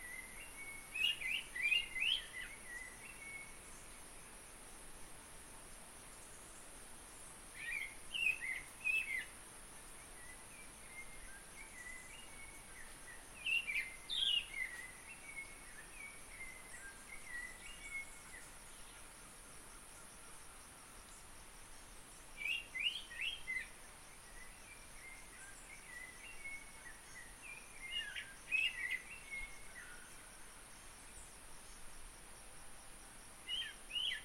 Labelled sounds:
Red-crowned Ant Tanager (Habia rubica)
- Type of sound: begging call
- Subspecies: rubica
- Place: Rio Bonito de Baixo - Nova Friburgo - RJ, Brazil
- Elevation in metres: 850
- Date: 2016-09-17 10:30
- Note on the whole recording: This was the bird's reply to the playback of its own voice recorded in XC335619